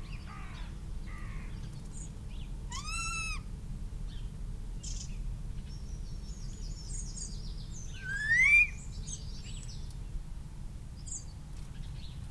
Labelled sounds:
Common Starling (Sturnus vulgaris)